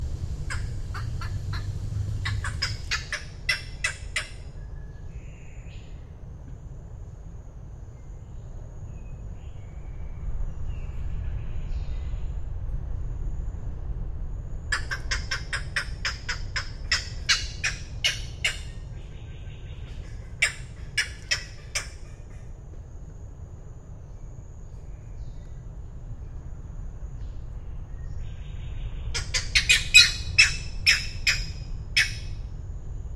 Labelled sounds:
Green Heron (Butorides virescens)
- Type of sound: call
- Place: Laguna Palo verde, Cuyutlan, Armería Municipality, Colima, Mexico
- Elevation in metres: 10
- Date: 2016-05-18 10:30
- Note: Wildtronics mono amplified and DR05